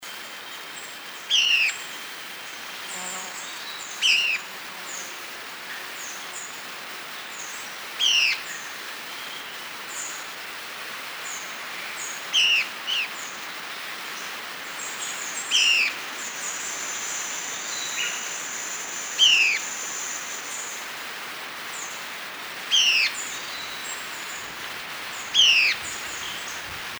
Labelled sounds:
Euler's Flycatcher (Lathrotriccus euleri)
- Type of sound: call
- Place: Reserva Biológica A. Ruschi, ES, Brazil
- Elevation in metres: 850
- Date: 1998-10-28 10:30